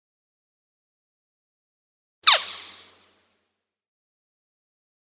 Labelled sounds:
Boreal Owl (Aegolius funereus)
- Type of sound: call
- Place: Norrtälje, Stockholms län, Sweden
- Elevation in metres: 40
- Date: 2016-10-01 22:28
- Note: "Autumn call"